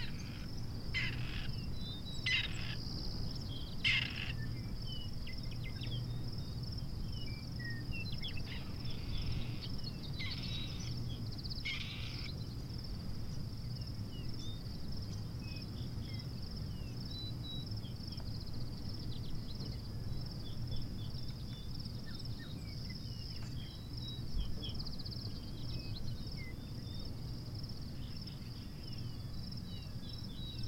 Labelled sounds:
Vesper Sparrow (Pooecetes gramineus)
- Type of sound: song